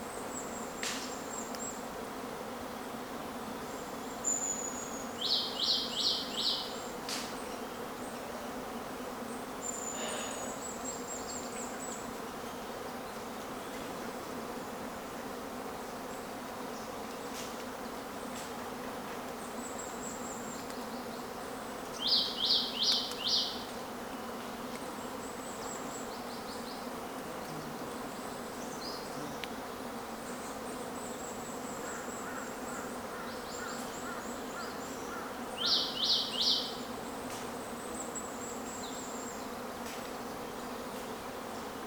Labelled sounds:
Eastern Crowned Warbler (Phylloscopus coronatus)
- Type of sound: song